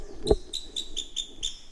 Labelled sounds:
Scale-crested Pygmy Tyrant (Lophotriccus pileatus)
- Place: Milpe Bird Sanctuary MCF., Ecuador
- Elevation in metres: 1200
- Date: 2022-08-03 09:30
- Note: One of a number of mystery recordings from Milpe reserve made in early August this year